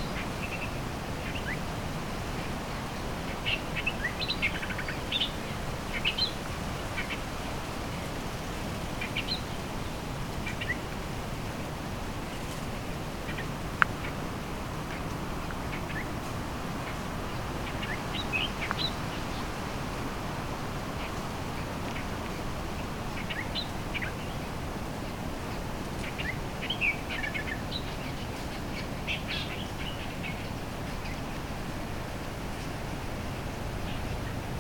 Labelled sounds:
Nauru Reed Warbler (Acrocephalus rehsei)
- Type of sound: song